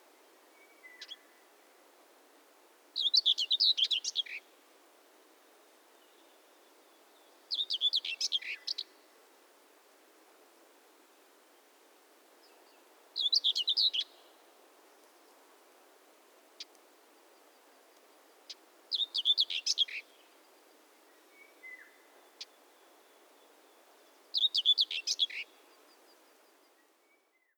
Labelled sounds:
Common Whitethroat (Curruca communis)
- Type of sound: song